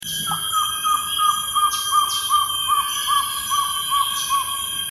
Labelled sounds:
Diard's Trogon (Harpactes diardii)
- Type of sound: song
- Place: Rainforest Discovery Center, Forest Trail, Sepilok, Sandakan, Sabah, Malaysia
- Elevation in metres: 20
- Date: 2014-06-22 08:30